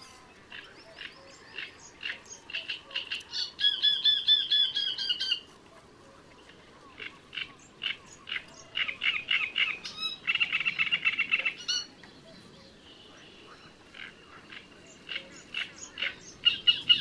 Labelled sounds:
Great Reed Warbler (Acrocephalus arundinaceus)
- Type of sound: song